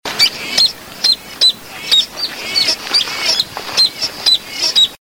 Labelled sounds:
Freckle-breasted Thornbird (Phacellodomus striaticollis)
- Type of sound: song
- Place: Reserva Ecológica Costanera Sur, Buenos Aires, Argentina
- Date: 2006-02-19